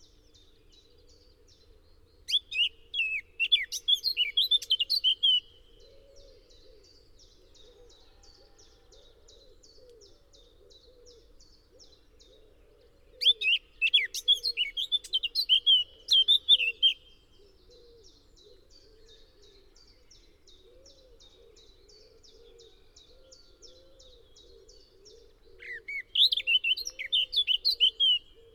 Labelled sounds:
Eurasian Blackcap (Sylvia atricapilla)
- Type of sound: song